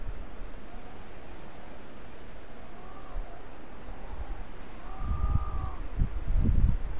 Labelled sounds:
Little Penguin (Eudyptula minor)
- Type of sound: song
- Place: Otaki, Marlborough District, Marlborough, New Zealand
- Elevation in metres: 20
- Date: 2015-10-22 02:00
- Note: A very short moment of recording which I cut out while I was recording Fluttering Shearwater. This call was a typically call from when the penguin returns to its nest